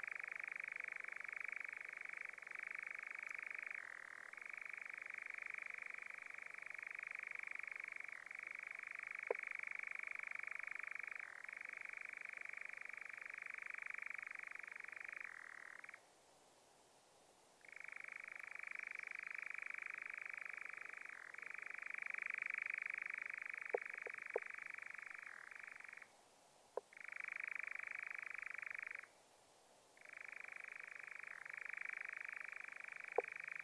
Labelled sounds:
European Nightjar (Caprimulgus europaeus)
- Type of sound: song